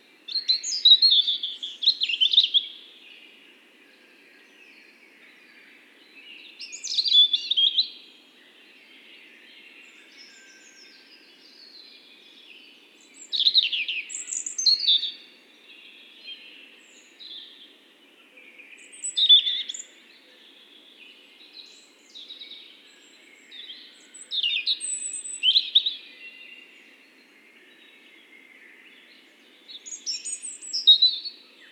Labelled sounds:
European Robin (Erithacus rubecula)
- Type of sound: song